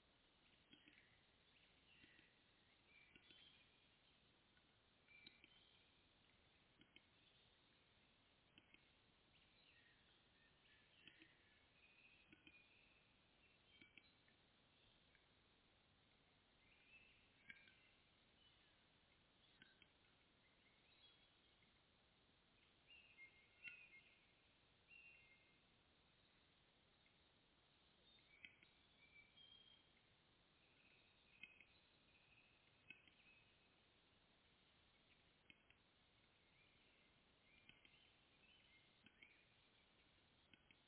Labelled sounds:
Western Capercaillie (Tetrao urogallus)
- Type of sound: song